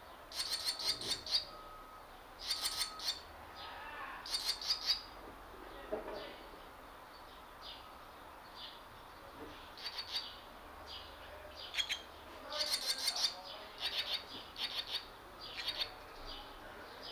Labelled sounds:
Barn Swallow (Hirundo rustica)
- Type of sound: begging call